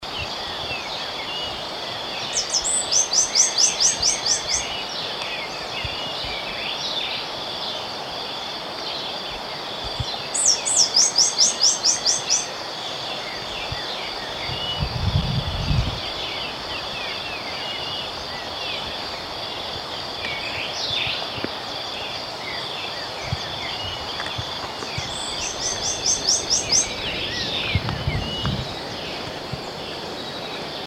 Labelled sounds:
Black-capped Sparrow (Arremon abeillei)
- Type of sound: song
- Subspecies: nigriceps
- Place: Zamora-Chinchipe: between El Chorro and Zumba, Ecuador
- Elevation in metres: 990
- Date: 2003-01-06 06:30